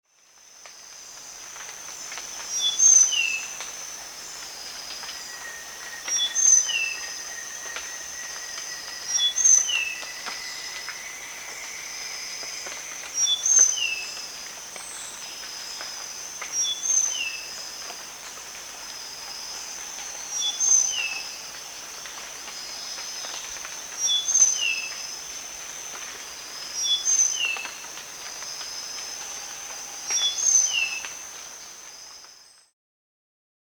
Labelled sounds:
Sunda Blue Flycatcher (Cyornis caerulatus)
- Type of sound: song
- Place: Malua Forest Reserve, Sabah, Borneo, Malaysia
- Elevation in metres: 240